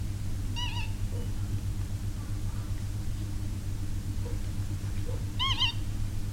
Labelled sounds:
Northern Lapwing (Vanellus vanellus)
- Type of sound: NFC, flight call
- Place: Plévin, Côtes-d'Armor, Bretagne, France
- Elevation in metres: 288
- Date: 2018-12-26 00:00